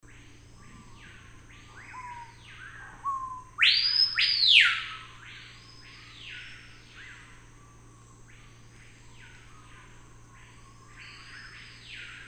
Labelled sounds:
Screaming Piha (Lipaugus vociferans)
- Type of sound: song
- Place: Serra dos Carajás. Águas Claras, Brazil
- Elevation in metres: 550
- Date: 2002-01-30 15:53
- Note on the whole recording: terra firme forest on steep hillside - natural - singing about 15m above mic